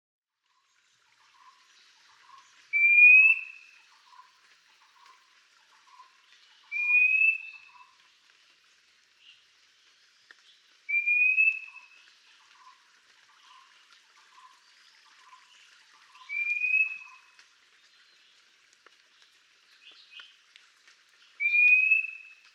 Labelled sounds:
Marbled Wren-Babbler (Turdinus marmoratus)
- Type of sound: song
- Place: Base of Old road to Fraser's Hill. The Gap, Pahang, Malaysia
- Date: 2014-05-27 08:15